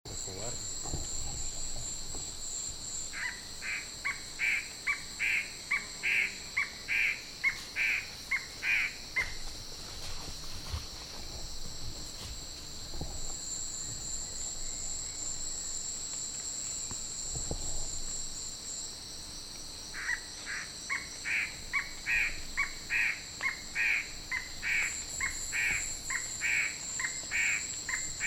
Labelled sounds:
Grey Antbird (Cercomacra cinerascens)
- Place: PNN Chiribiquete, cunaré- Amú, Colombia
- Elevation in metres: 350
- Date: 2001-01-02